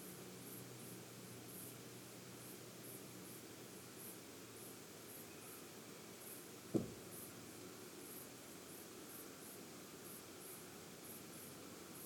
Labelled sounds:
Tawny Owl (Strix aluco)
- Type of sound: call